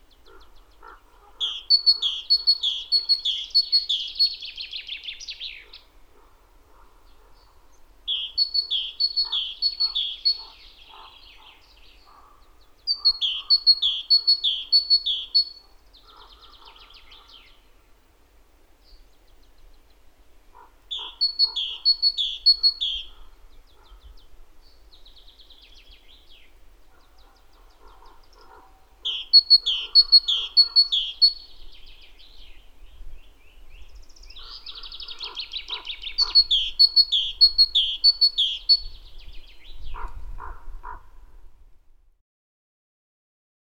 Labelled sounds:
Great Tit (Parus major)